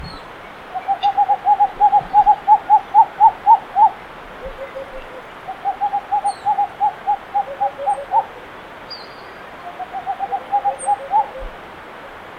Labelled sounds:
White-throated Screech Owl (Megascops albogularis)
- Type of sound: duet, song
- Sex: female, male
- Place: Corani pipeline road, Chapare, Cochabamba Department, Bolivia
- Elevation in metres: 3200
- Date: 2021-04-05 17:41
- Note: two birds perched in scrub started singing spontaneously at bright daylight